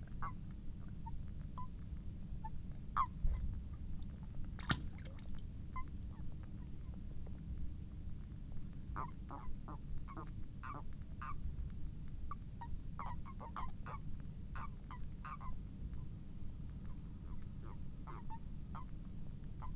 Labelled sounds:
Common Toad (Bufo bufo)
- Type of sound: advertisement call